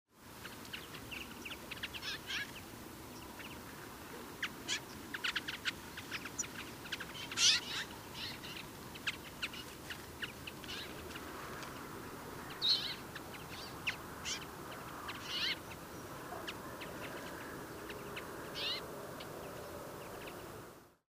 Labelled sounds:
Brambling (Fringilla montifringilla)
- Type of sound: call, flight call
- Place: Hoegaarden, Vlaams-Brabant, Vlaanderen, Belgium
- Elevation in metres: 100
- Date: 2021-10-24 09:30